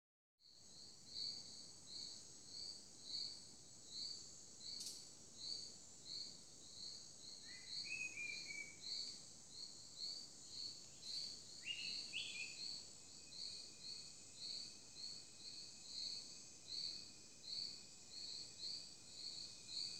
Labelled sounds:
Araripe Manakin (Antilophia bokermanni)
- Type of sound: call, song
- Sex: male
- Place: Sítio Chamorro, Missão Velha, Ceará, Brazil
- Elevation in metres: 800
- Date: 2018-12-11 14:00